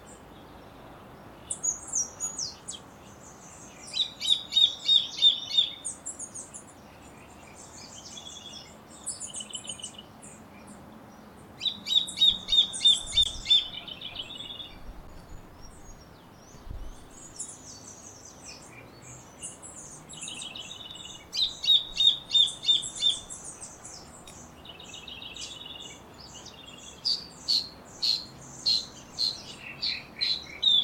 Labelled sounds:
Orange-eyed Thornbird (Phacellodomus erythrophthalmus)
- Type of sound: song